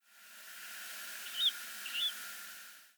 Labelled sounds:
Water Rail (Rallus aquaticus)
- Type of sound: flight call
- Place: Tychy Hetmańska (near Tychy), Tychy, śląskie, Poland
- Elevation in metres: 260
- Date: 2019-04-01 22:40